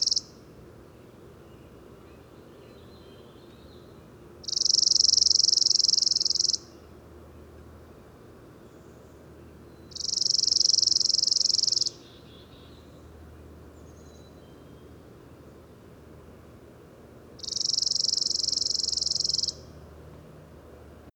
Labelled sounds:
Chipping Sparrow (Spizella passerina)
- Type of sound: song